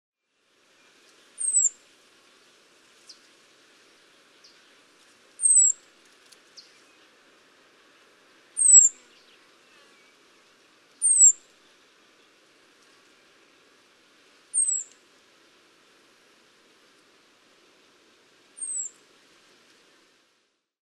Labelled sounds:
Western Miombo Sunbird (Cinnyris gertrudis)
- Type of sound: call
- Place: Mutinondo Wilderness area, Northern Province, Zambia
- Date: 2016-09-12 08:00